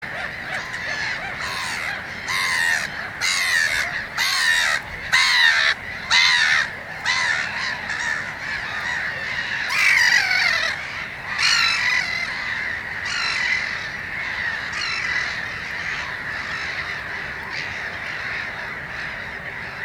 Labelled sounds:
Black-headed Gull (Chroicocephalus ridibundus)
- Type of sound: call
- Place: Alatyrsky District, Chuvashia, Russian Federation
- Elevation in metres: 80
- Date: 2016-04-10 05:00